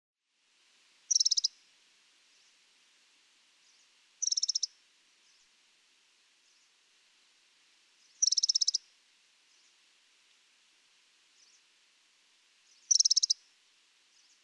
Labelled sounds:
Himalayan Beautiful Rosefinch (Carpodacus pulcherrimus)
- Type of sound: call
- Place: Bei Zha Forest Reserve, Nangqian, Qinghai, China
- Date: 2019-07-14 15:30